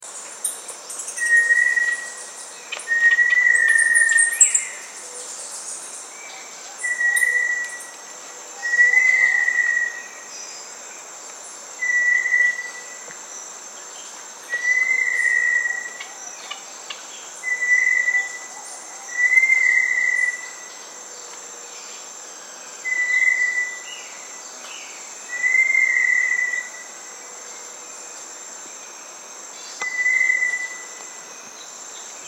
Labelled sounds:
Little Tinamou (Crypturellus soui)
- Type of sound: song
- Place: Puntarenas, Costa Rica
- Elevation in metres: 260
- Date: 2012-08-18 08:30